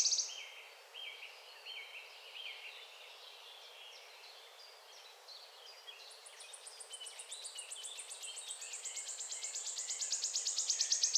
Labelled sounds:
Wood Warbler (Phylloscopus sibilatrix)